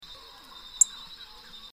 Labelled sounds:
Chiriqui Yellowthroat (Geothlypis chiriquensis)
- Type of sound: flight call
- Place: San Joaquin Marsh, San Vito, Puntarenas, Costa Rica
- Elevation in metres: 1100
- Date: 2011-02-08 06:10
- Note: natural vocalization from a female bird